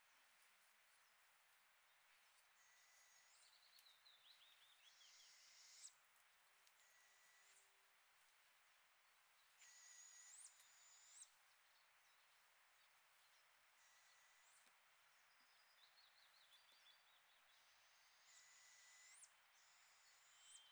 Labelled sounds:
Northern Hawk-Owl (Surnia ulula)
- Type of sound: begging call, call
- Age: juvenile
- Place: Vestre Jakobselv, Vadsø, Troms og Finnmark, Norway
- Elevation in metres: 30
- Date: 2022-06-23 14:00